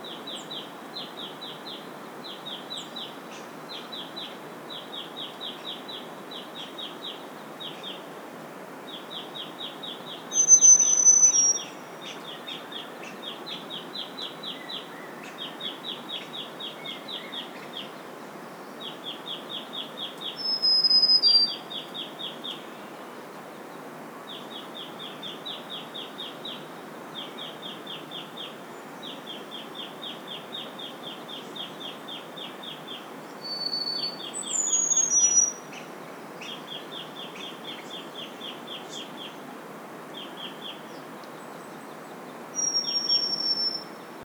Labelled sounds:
Mountain Tailorbird (Phyllergates cucullatus)
- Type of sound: song